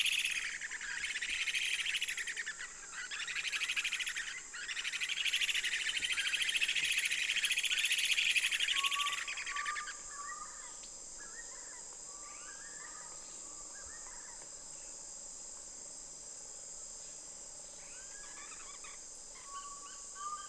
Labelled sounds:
Purus Jacamar (Galbalcyrhynchus purusianus)
- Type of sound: song